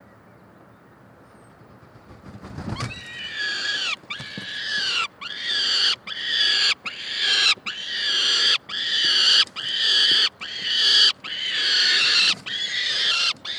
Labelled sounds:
Peregrine Falcon (Falco peregrinus)
- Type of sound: begging call
- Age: nestling
- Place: Kielder Forest, Northumberland, England, United Kingdom
- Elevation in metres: 200
- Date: 2004-06-04 08:00
- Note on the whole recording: feeding visit, young (1) age approx 3w, first by male; female arrives 2:00 wailing; very close, mic on nesting ledge, under licence